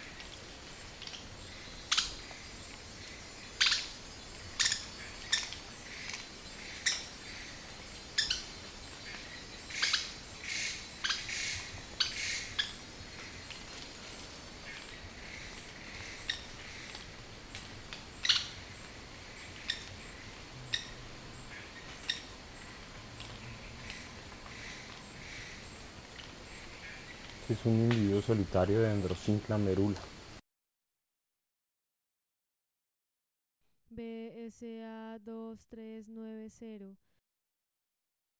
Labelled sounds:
White-chinned Woodcreeper (Dendrocincla merula)